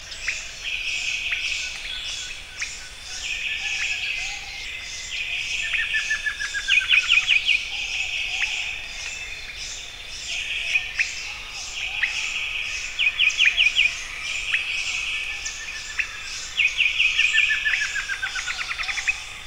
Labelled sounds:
Swainson's Thrush (Catharus ustulatus)